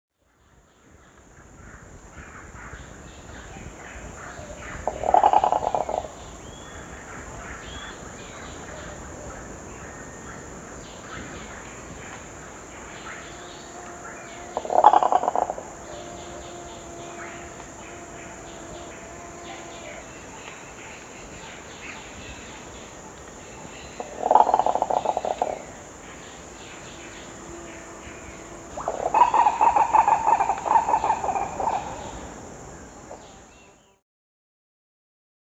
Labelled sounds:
Green Ibis (Mesembrinibis cayennensis)
- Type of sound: call
- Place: Loreto, Peru
- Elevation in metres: 100